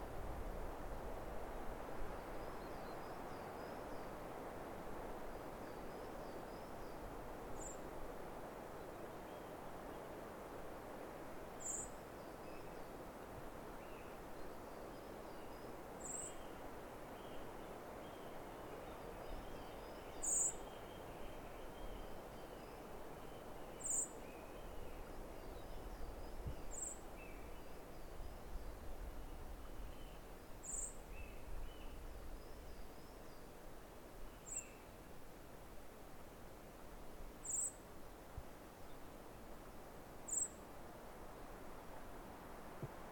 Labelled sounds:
Common Blackbird (Turdus merula)